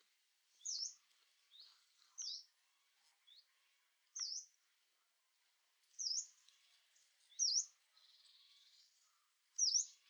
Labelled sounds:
Yellow-browed Warbler (Phylloscopus inornatus)
- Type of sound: call
- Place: Armorique Natural Regional Park (near Ouessant), Finistère, Bretagne, France
- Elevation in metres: 30
- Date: 2018-11-01 14:00